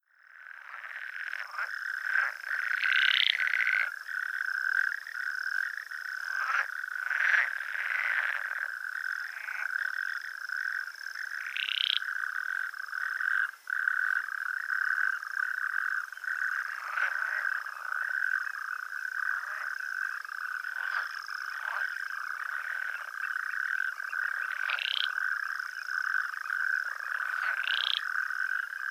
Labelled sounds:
Baillon's Crake (Zapornia pusilla)
- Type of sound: song
- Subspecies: intermedia
- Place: de Slufter, Texel, North Holland, Netherlands
- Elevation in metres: 0
- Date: 2014-05-31 02:30